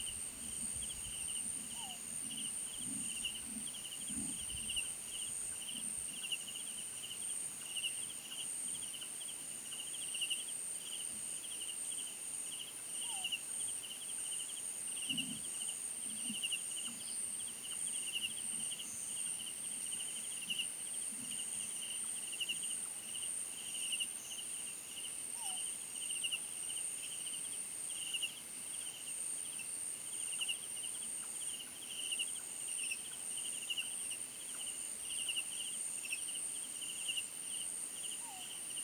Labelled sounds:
Collared Scops Owl (Otus lettia)
- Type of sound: song